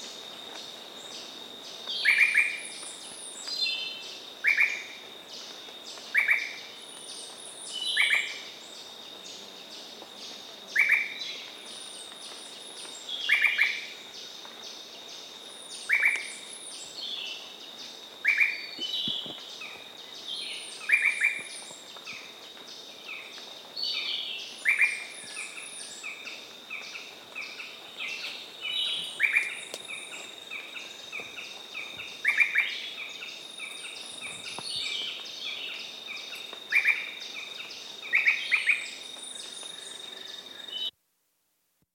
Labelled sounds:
Schwartz's Antthrush (Chamaeza turdina)
- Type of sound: call